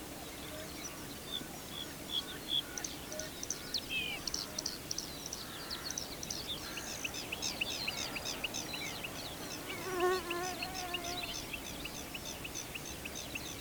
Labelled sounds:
Bluethroat (Luscinia svecica)
- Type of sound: song